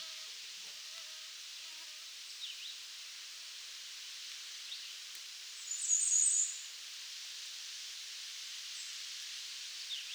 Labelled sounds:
Bay-breasted Warbler (Setophaga castanea)
- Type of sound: song